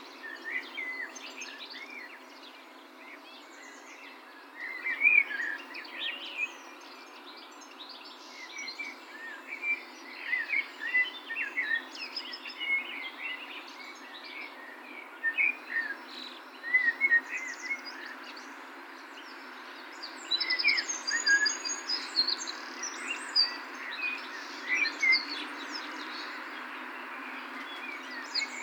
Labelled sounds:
Common Blackbird (Turdus merula)